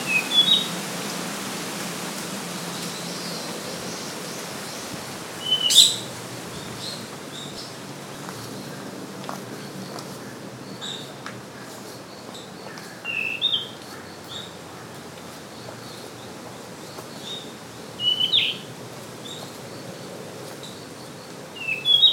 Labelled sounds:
Ryukyu Flycatcher (Ficedula owstoni)
- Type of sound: song
- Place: Taketomi-chō, Yaeyama-gun, Okinawa-ken, Japan
- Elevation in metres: 10
- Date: 2018-03-05 10:30
- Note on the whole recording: An adult male, different to the individual in XC409291 and XC409295